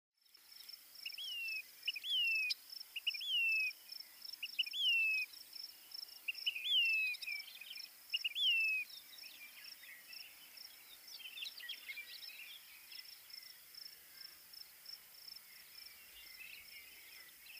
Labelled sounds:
Say's Phoebe (Sayornis saya)
- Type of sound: song
- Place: Grand River National Grasslands, Dakota Prairie, Hudgins (near Lemmon), Perkins County, South Dakota, United States
- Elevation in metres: 700
- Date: 2015-05-26 13:29
- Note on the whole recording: same bird as XC278461